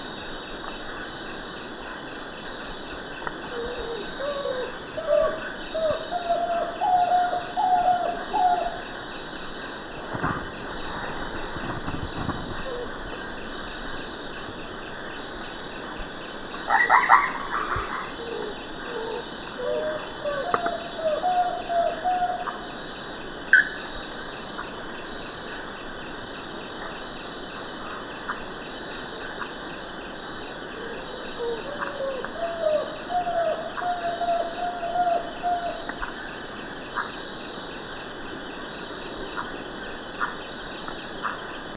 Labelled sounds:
Guadalcanal Owl (Athene granti)
- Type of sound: song